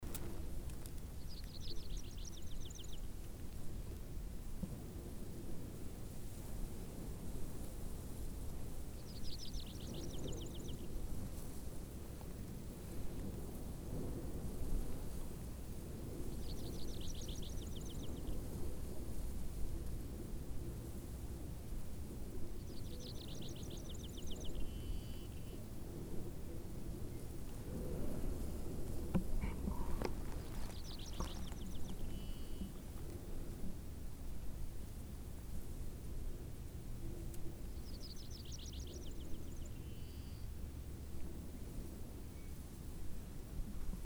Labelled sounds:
Ochre-breasted Pipit (Anthus nattereri)
- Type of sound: song
- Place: Estancia Virocay, Virasoro, Corrientes, Argentina
- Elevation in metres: 50
- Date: 2011-09-05